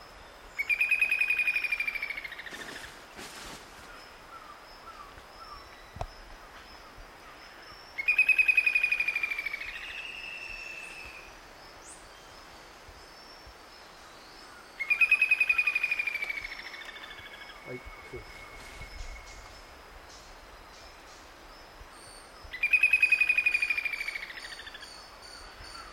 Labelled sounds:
Dusky Antbird (Cercomacroides tyrannina)
- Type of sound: song
- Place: La Escalera, Bolívar, Venezuela
- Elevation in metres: 1400
- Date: 2008-04-14 00:00